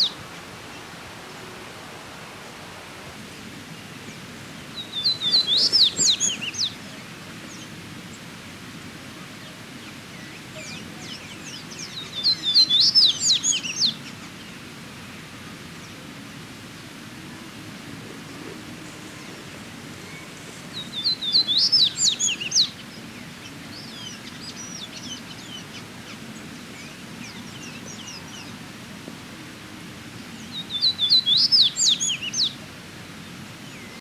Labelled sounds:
Yellow-bellied Seedeater (Sporophila nigricollis)
- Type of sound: song